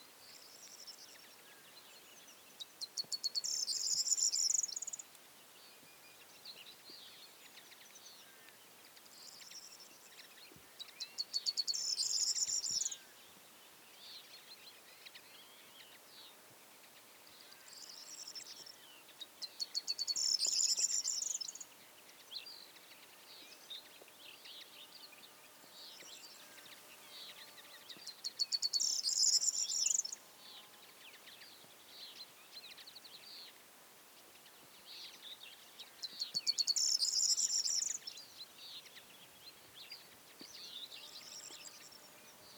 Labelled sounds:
Corn Bunting (Emberiza calandra)
- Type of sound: song